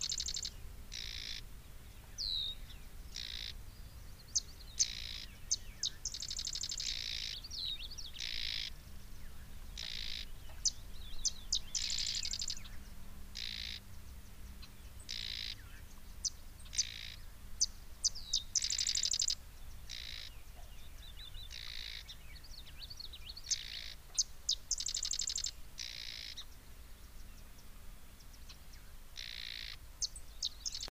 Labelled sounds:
Sedge Wren (Cistothorus stellaris)